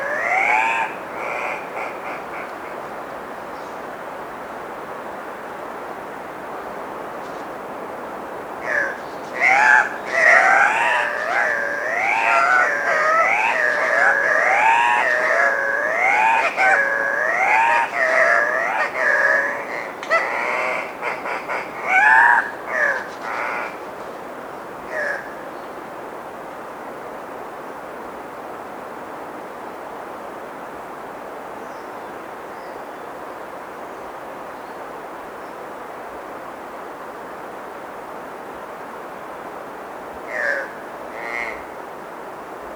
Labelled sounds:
Andean Cock-of-the-rock (Rupicola peruvianus)
- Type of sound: lekking